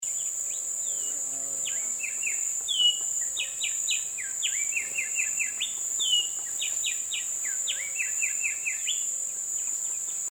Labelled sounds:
Black-striped Sparrow (Arremonops conirostris)
- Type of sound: song
- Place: Caño Lagunilla - Morelia, Caquetá, Colombia
- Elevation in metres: 240
- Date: 2021-01-16 08:00